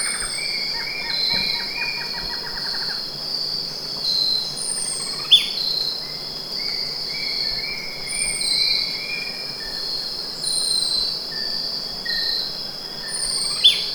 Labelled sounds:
Greyish Mourner (Rhytipterna simplex)
- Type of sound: song